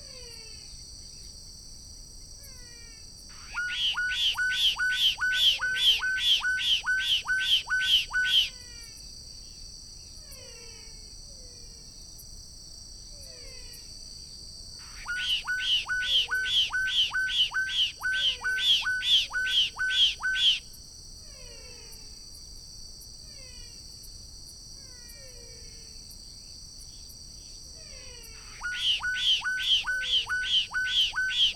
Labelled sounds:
Black-capped Donacobius (Donacobius atricapilla)
- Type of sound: song